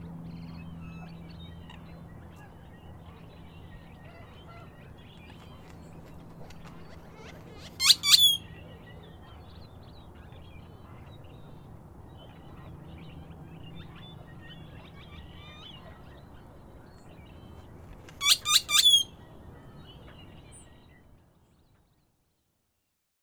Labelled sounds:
Great-tailed Grackle (Quiscalus mexicanus)
- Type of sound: song